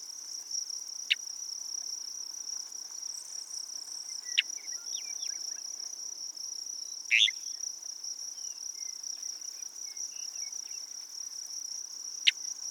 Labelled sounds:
Western Meadowlark (Sturnella neglecta)
- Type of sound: alarm call